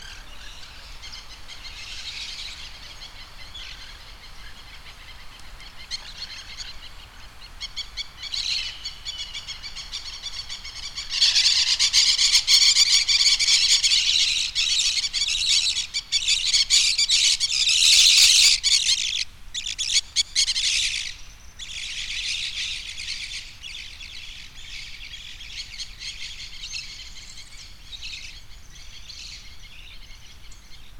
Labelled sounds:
Maroon-bellied Parakeet (Pyrrhura frontalis)
- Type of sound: flight call
- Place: Sao Francisco de Paula, Rio Grande do Sul, Brazil
- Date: 2005-08-05 09:15
- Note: ID certainty 100%. (Archiv. tape 381 side A track 5 seq. A)